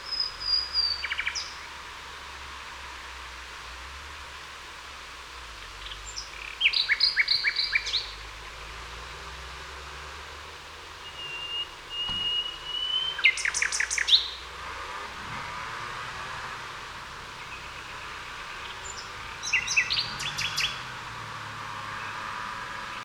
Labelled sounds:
Common Nightingale (Luscinia megarhynchos)
- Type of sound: song